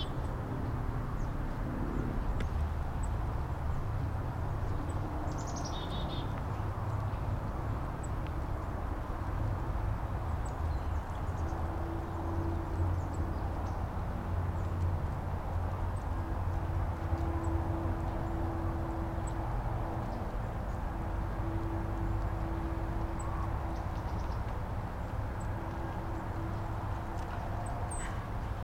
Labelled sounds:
Black-capped Chickadee (Poecile atricapillus)
- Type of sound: call